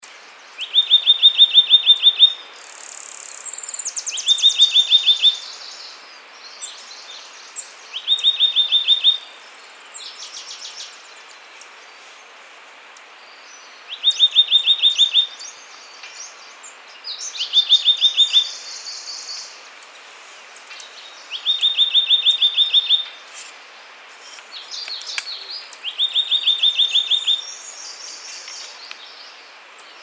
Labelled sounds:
Green Shrike-babbler (Pteruthius xanthochlorus)
- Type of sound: song?
- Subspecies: xanthochlorus
- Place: China Wu Yi-Peng, Sichuan, China
- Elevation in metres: 2200
- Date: 2006-04-24 08:30